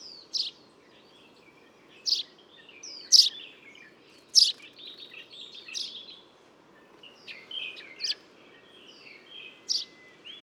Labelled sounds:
Eurasian Tree Sparrow (Passer montanus)
- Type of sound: call